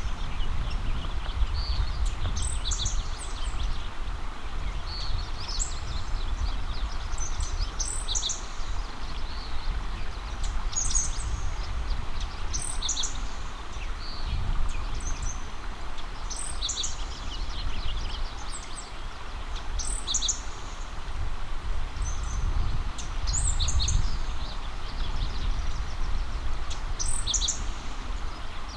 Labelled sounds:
Five-striped Sparrow (Amphispizopsis quinquestriata)
- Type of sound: song